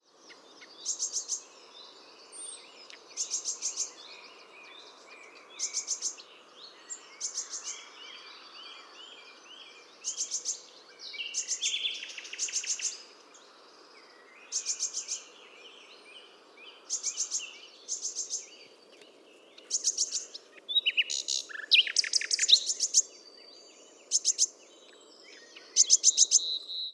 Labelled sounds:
Eurasian Blue Tit (Cyanistes caeruleus)
- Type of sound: call
- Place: Chelmsford (near Danbury), Essex, England, United Kingdom
- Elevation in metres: 60
- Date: 2022-04-18 06:30